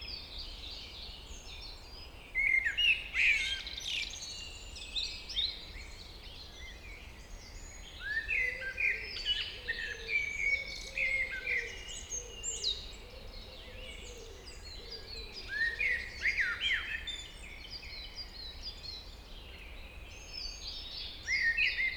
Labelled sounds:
Common Blackbird (Turdus merula)
- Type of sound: song